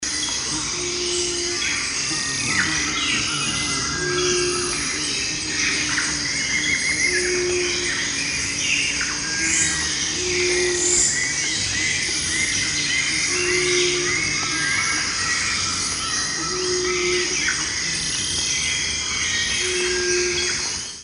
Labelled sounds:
Ruddy Quail-Dove (Geotrygon montana)
- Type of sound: song
- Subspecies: montana
- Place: Reserva Extrativista Alto Juruá. Lago Acuriá, Brazil
- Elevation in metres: 225
- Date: 1999-09-25 05:50